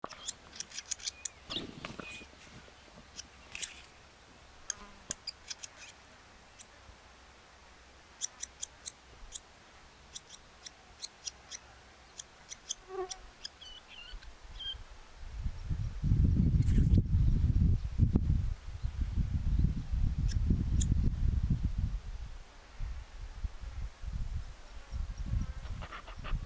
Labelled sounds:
Desert Cisticola (Cisticola aridulus)
- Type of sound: call
- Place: Veld at Florisbad, Soutpan, Free State, South Africa
- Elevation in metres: 1300
- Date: 2019-05-13 04:30